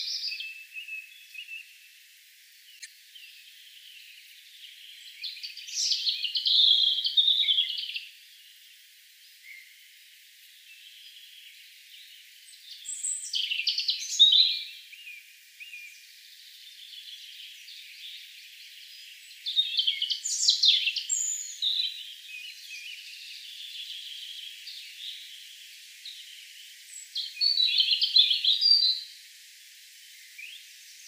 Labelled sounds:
European Robin (Erithacus rubecula)
- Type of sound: song